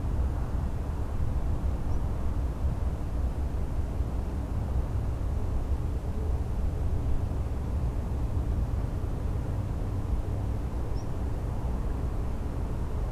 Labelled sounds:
Black Redstart (Phoenicurus ochruros)
- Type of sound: nocturnal flight call
- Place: Fléron, Liège, Wallonie, Belgium
- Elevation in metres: 200
- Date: 2024-03-21 00:08